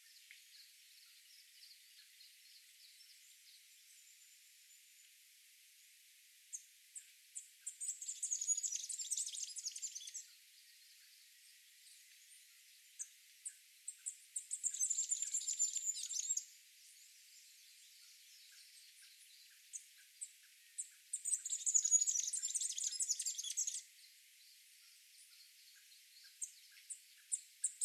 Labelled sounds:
Masked Flowerpiercer (Diglossa cyanea)
- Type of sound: song